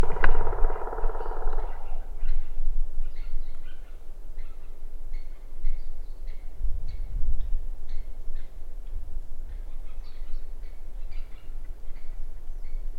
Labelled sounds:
Black Woodpecker (Dryocopus martius)
- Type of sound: call, drumming, flight call
- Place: Gmina Radków (near Kudowa-Zdrój), kłodzki, Województwo dolnośląskie, Poland
- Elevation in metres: 750
- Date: 2018-03-15 12:30